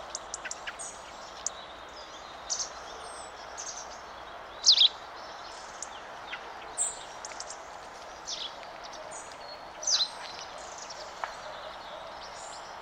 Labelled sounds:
White Wagtail (Motacilla alba)
- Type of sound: call